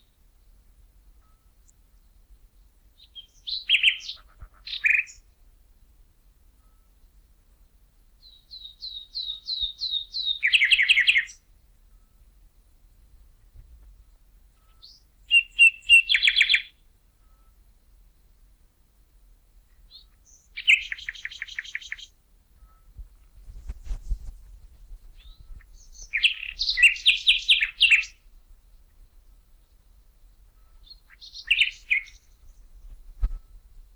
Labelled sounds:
Common Nightingale (Luscinia megarhynchos)
- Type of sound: song